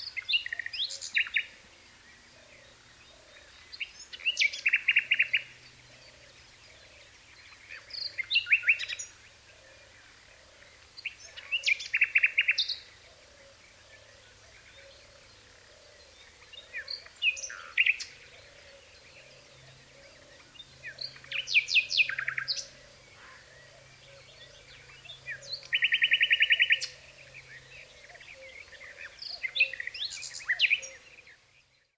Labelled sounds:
Common Nightingale (Luscinia megarhynchos)
- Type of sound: song